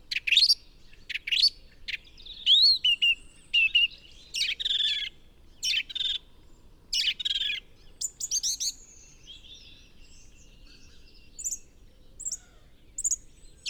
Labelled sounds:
Song Thrush (Turdus philomelos)
- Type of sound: song